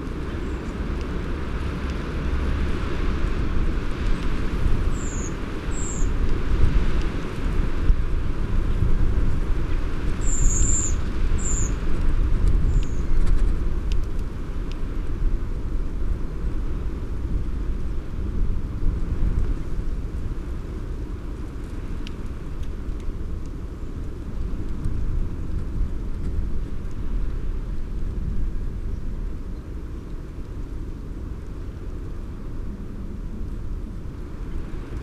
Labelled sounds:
Redwing (Turdus iliacus)
- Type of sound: call